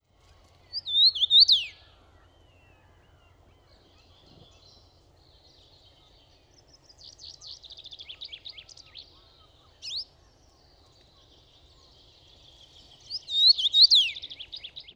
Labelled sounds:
Common Rosefinch (Carpodacus erythrinus)
- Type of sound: call, song
- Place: Holmögadd, Västerbottens län, Sweden
- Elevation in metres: 0
- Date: 2019-05-19 09:00